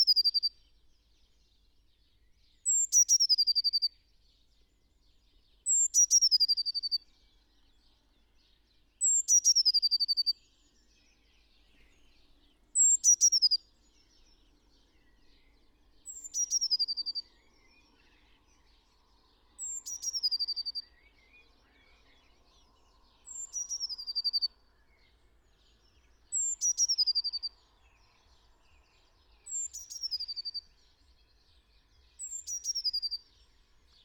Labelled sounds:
Eurasian Blue Tit (Cyanistes caeruleus)
- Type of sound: call, song
- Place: Ryedale District (near Helperthorpe), North Yorkshire, England, United Kingdom
- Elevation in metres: 80
- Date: 2017-04-14 05:42